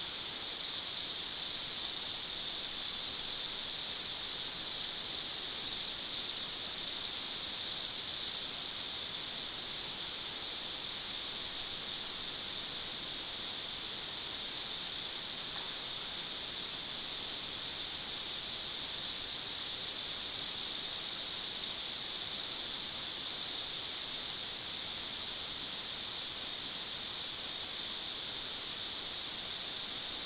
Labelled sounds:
Equatorial Greytail (Xenerpestes singularis)
- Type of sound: song